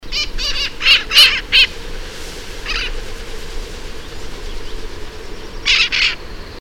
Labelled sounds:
Mitred Parakeet (Psittacara mitratus)
- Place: Acobamba 11°46'S - 74°47'W, Huancayo, Peru
- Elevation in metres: 2318
- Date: 2007-05-25